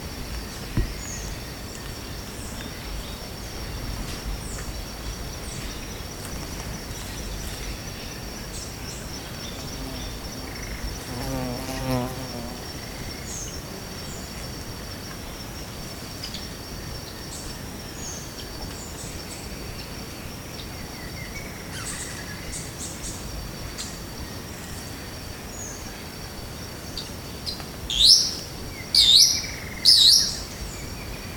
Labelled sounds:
Yellow-olive Flatbill (Tolmomyias sulphurescens)
- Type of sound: song